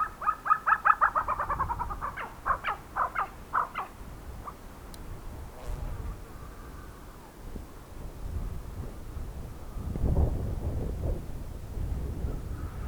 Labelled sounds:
Tibetan Snowcock (Tetraogallus tibetanus)
- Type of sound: call